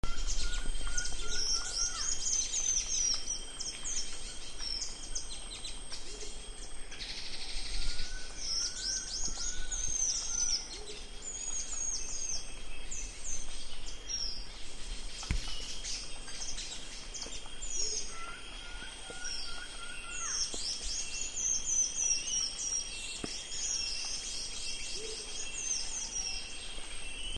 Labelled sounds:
White-eyed Stipplethroat (Epinecrophylla leucophthalma)
- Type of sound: call
- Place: Cristalino Jungle Lodge, MT, Brazil
- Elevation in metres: 260
- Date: 2011-09-15 10:25
- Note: Habitat is terra firme forest